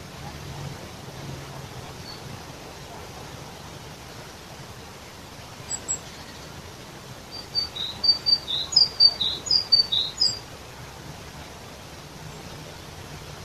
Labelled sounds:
Great Tit (Parus major)
- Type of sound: song